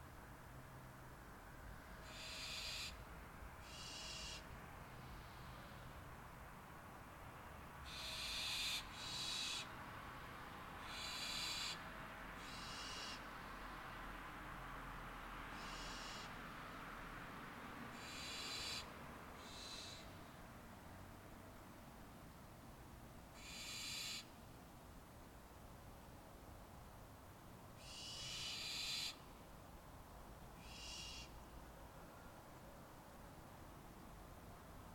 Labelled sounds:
Western Barn Owl (Tyto alba)